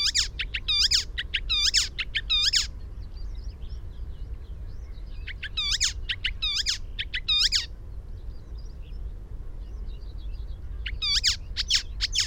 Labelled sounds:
Icterine Warbler (Hippolais icterina)
- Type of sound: song